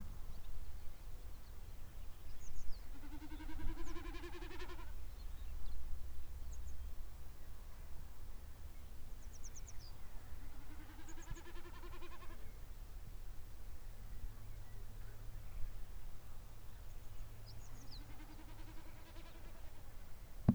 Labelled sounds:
Common Snipe (Gallinago gallinago)
- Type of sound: song
- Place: Escampadouro, Angra do Heroísmo, Azores, Portugal
- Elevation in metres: 500
- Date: 2022-05-03 10:40